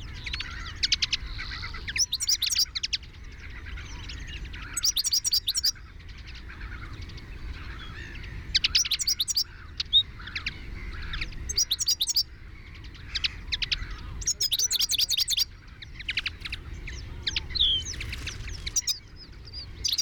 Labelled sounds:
Common Linnet (Linaria cannabina)